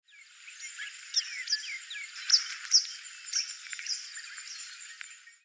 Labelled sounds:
Plain-backed Pipit (Anthus leucophrys)
- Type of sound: alarm call
- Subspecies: zenkeri
- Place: Gwassi Hills (eastern foothills), Nyanza, Kenya
- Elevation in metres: 1250
- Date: 2015-10-26 16:25
- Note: A few sets of wagtail-like double notes given by one member of the pair on flushing. Second bird (likely female) flushed with different call - a series a thin lisping notes, one of which is just audible at the start of this track